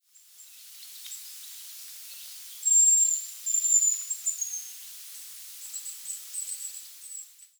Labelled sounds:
Hazel Grouse (Tetrastes bonasia)
- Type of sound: song
- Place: Palupõhja, Puhja Parish, Tartu maakond, Estonia
- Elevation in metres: 40
- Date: 2020-09-05 07:00